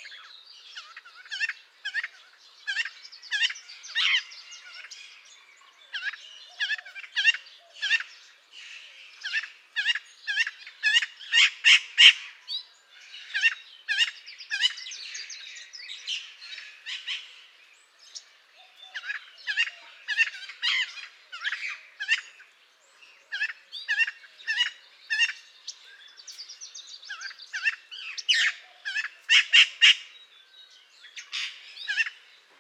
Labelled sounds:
White-fronted Amazon (Amazona albifrons)
- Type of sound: call